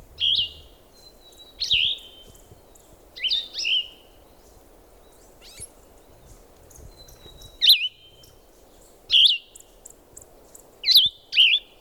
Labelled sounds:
Cassin's Vireo (Vireo cassinii)
- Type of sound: song